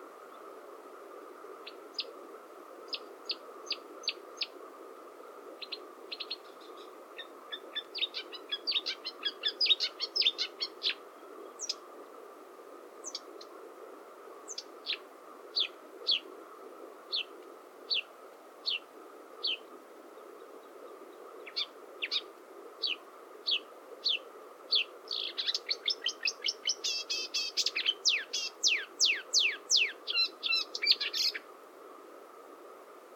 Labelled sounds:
Marsh Warbler (Acrocephalus palustris)
- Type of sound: song